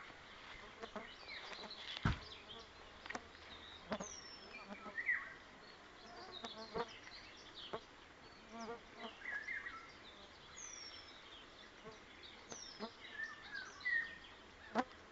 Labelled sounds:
Eurasian Penduline Tit (Remiz pendulinus)